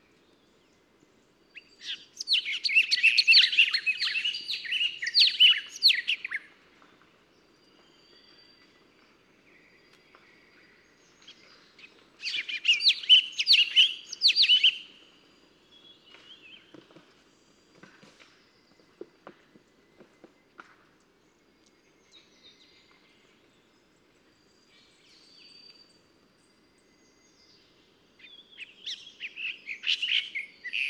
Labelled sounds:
Bronzed Drongo (Dicrurus aeneus)
- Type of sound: song
- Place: Nanheng, Taiwan
- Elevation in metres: 1500
- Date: 2021-02-25 09:00